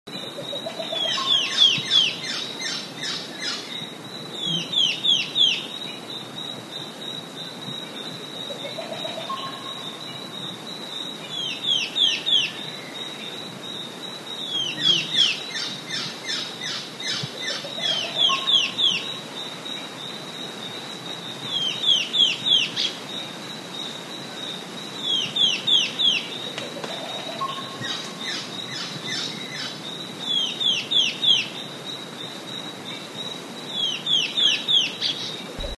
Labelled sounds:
Yungas Antwren (Myrmotherula grisea)
- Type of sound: song
- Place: Río Macuñucú, Amboró NP, Santa Cruz, Bolivia
- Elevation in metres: 400
- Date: 1996-09-29 6:44